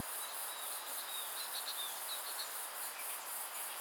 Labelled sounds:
Tropical Shearwater (Puffinus bailloni)
- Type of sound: call
- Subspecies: gunax
- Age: adult
- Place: Imapul, Vanuatu
- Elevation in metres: 240
- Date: 2021-01-07 19:35
- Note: Bird seen in torchlight and identified as Tropical Shearwater